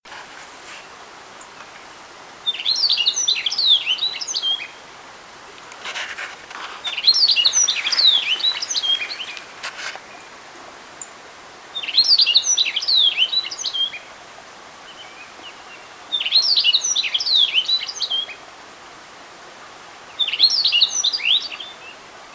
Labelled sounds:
Rustic Bunting (Emberiza rustica)
- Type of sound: song
- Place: Stor-Koltjärnen, Krokom, Jämtlands län, Sweden
- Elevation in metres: 320
- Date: 2015-05-13 07:30